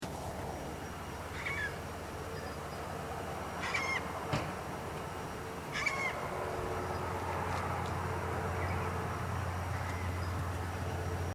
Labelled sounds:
Major Mitchell's Cockatoo (Lophochroa leadbeateri)
- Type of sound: flight call
- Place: Madura, Australia
- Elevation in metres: 115
- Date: 2012-01-23 15:33
- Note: Several birds calling overhead in flight